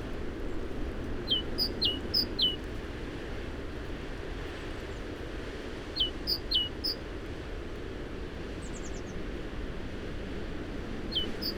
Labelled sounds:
Great Tit (Parus major)
- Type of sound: call